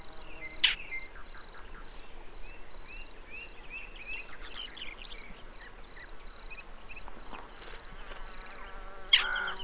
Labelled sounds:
Red-tailed Shrike (Lanius phoenicuroides)
- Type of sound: call
- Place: Shygan, Kazakhstan
- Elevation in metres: 886
- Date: 2011-05-28 18:42
- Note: disturbed by Falco tinnunculus